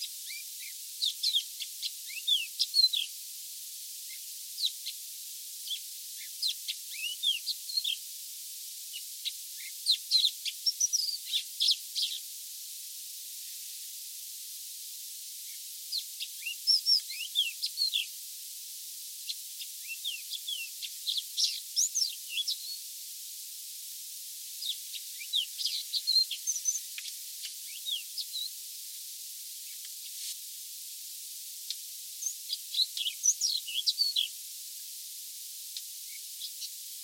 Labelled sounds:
Sabota Lark (Calendulauda sabota)
- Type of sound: song
- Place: Graaff-Reinet, Western District, Eastern Cape, South Africa
- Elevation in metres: 650
- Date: 2017-08-10 08:00